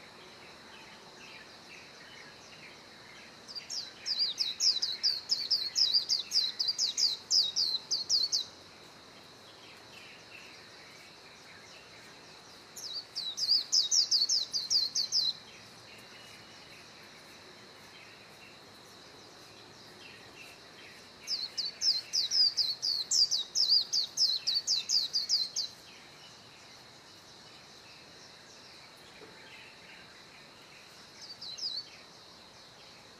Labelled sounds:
Swinhoe's White-eye (Zosterops simplex)
- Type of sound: song